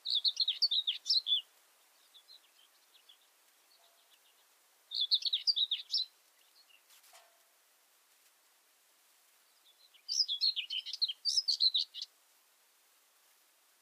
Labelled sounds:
Common Whitethroat (Curruca communis)
- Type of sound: song